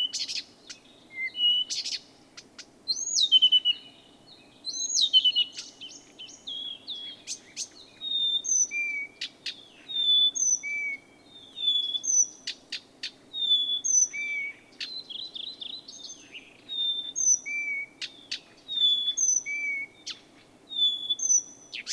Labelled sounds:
Blyth's Reed Warbler (Acrocephalus dumetorum)